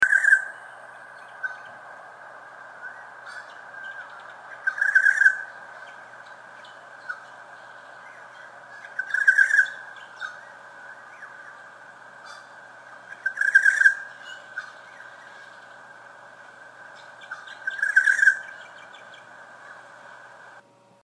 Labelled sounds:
Olive-backed Oriole (Oriolus sagittatus)
- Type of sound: call
- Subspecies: sagittatus
- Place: Fingal Head, New South Wales, Australia
- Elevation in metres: 0
- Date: 2012-08-22 08:00
- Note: A bird calling from a tree